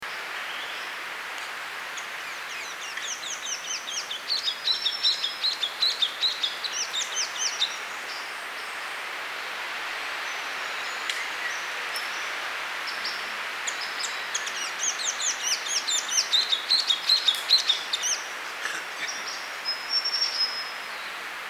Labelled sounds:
Strong-billed Honeyeater (Melithreptus validirostris)
- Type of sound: song
- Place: Adventure Bay, Tasmania, Australia
- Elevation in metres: 0
- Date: 2015-11-01 11:23